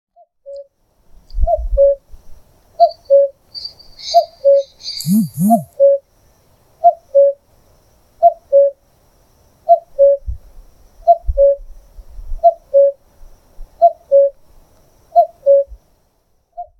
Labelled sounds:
Common Cuckoo (Cuculus canorus)
- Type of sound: song
- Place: Bhadi, Bhavnagar, Gujarat, India
- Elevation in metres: 190
- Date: 2021-06-08 17:30